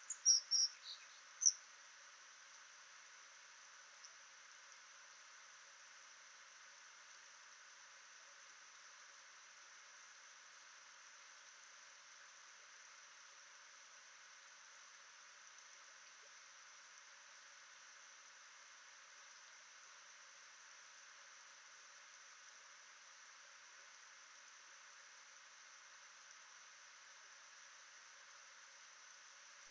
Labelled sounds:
White-throated Dipper (Cinclus cinclus)